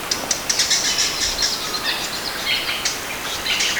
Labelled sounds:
Olive Sunbird (Cyanomitra olivacea)
- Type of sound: call
- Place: Suni camp, Chita Forest, southern Udzungwa Scarp, Tanzania
- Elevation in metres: 1502
- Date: 2019-07-08 17:56